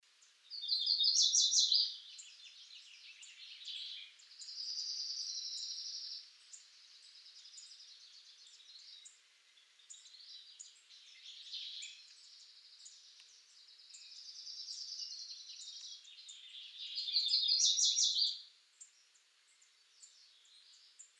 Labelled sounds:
American Yellow Warbler (Setophaga aestiva)
- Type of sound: song
- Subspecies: sonorana
- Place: San Bernardino National Wildlife Refuge, Cochise County, Arizona, United States
- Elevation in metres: 1100
- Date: 2015-05-10 09:44